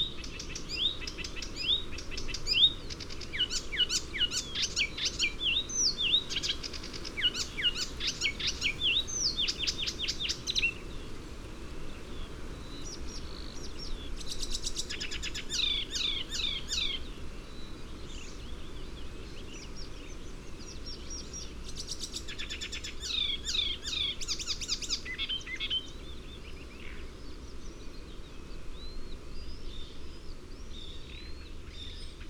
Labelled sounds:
Icterine Warbler (Hippolais icterina)
- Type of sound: song